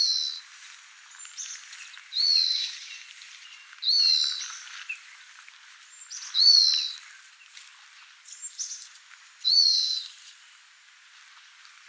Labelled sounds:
Grey-capped Greenfinch (Chloris sinica)